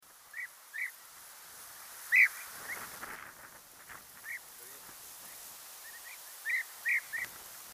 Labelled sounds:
European Bee-eater (Merops apiaster)
- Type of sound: flight call
- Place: Dyulinski pass, halfway between Gyulyovtsa and Panitsovo, Bulgaria
- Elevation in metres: 440
- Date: 2013-09-12 15:33
- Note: Several migrant birds passing overhead on high point in windy conditions. Recorded with internal microphone of Edirol R09-HR